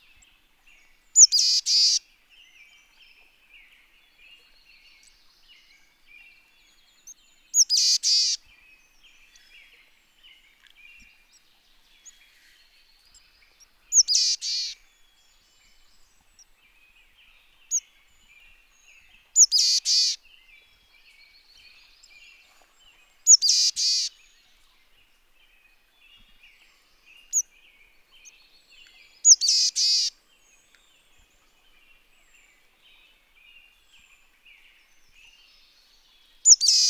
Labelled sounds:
Boreal Chickadee (Poecile hudsonicus)
- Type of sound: call